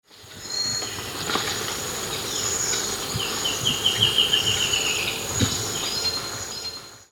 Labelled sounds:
Moustached Antwren (Myrmotherula ignota)
- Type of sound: song
- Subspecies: ignota
- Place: Pichincha: Río Silanche N Simón Bolívar, Ecuador
- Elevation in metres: 450
- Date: 1996-10-15 11:15